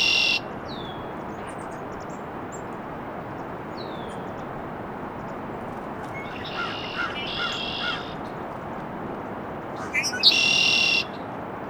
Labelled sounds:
Red-winged Blackbird (Agelaius phoeniceus)